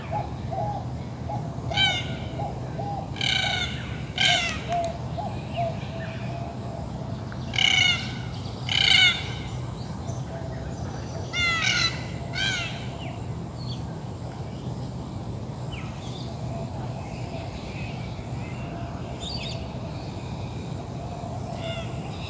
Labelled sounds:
Red-tailed Black Cockatoo (Calyptorhynchus banksii)
- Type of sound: flight call
- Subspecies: banksii
- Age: adult
- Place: Charles Darwin University, Darwin Municipality, Northern Territory, Australia
- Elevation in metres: 10
- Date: 2021-05-01 07:31
- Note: flight calls from pair flying over the university grounds